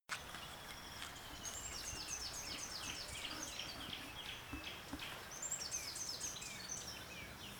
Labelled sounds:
Olive-bellied Sunbird (Cinnyris chloropygius)
- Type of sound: song
- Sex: male
- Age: adult
- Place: Yaounde, Bastos, near to WWF headquarters, Cameroon
- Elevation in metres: 800
- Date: 2019-02-28 07:00
- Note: Male heard near the trail, maybe near the ground